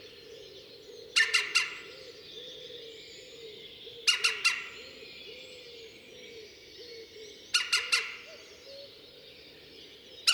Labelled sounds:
European Green Woodpecker (Picus viridis)
- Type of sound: alarm call